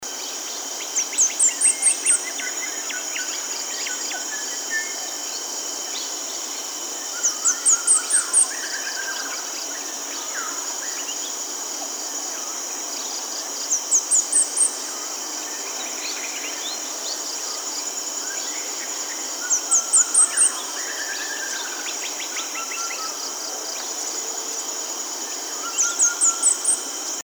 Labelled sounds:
Orange-bellied Flowerpecker (Dicaeum trigonostigma)
- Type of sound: song
- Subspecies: dayakanum
- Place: Semenggoh forest reserve, Sarawak, Malaysia
- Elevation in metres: 40
- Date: 2014-02-15 07:36